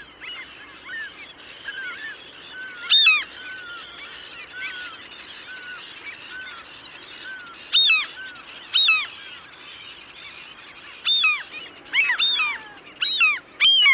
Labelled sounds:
Red-throated Loon (Gavia stellata)
- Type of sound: song